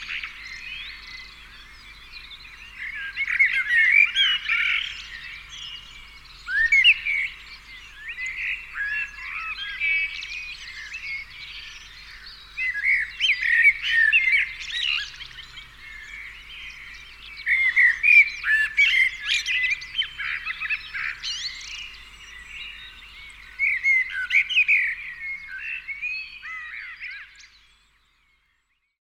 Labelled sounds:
Common Blackbird (Turdus merula)
- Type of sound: song